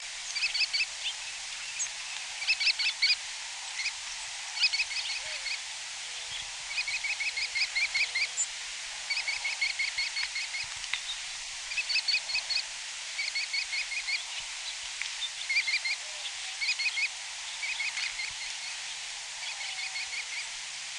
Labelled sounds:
American Kestrel (Falco sparverius)
- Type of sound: call
- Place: Whitewater Draw NWR, AZ, United States
- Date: 2007-02-18 08:20
- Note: ID certainty 100%. (Archiv. tape 500 side A track 333 seq. A)